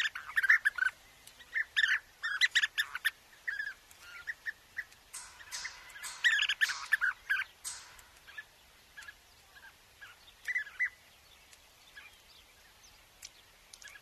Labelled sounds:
European Bee-eater (Merops apiaster)